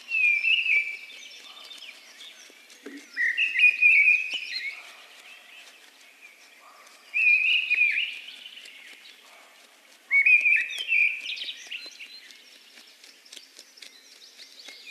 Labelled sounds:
Mistle Thrush (Turdus viscivorus)
- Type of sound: song